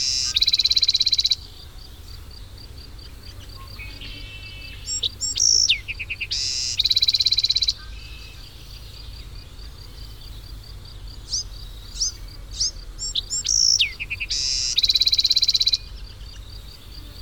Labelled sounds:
Bewick's Wren (Thryomanes bewickii)
- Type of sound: song